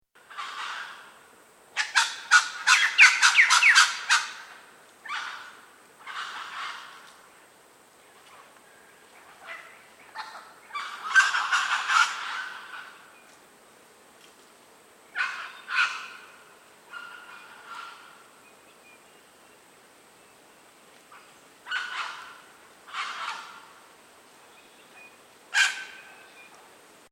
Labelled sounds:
Red Wattlebird (Anthochaera carunculata)
- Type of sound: call
- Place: Sunny Corner, NSW, Australia
- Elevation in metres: 1203
- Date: 1996-03-29 11:01